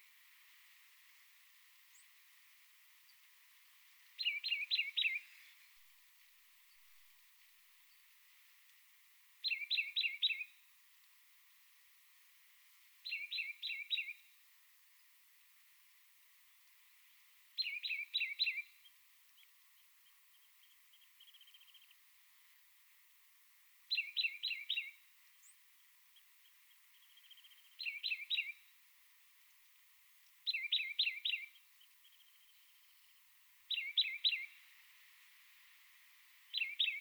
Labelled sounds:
Oak Titmouse (Baeolophus inornatus)
- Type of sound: song